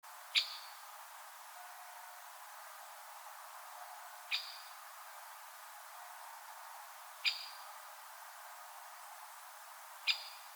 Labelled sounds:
Great Spotted Woodpecker (Dendrocopos major)
- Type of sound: call
- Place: Bobingen / Schwettinger -in Bayern, Germany
- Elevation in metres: 516
- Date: 2018-12-06 13:00
- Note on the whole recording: in mixed forest...with sennheisser ME67 directly infront of a conifere by very stormy weather .... -- sound was trapped -- for some days. place: (( woiMittlLOF3tanspu )) .. the this-complete-timer-task see here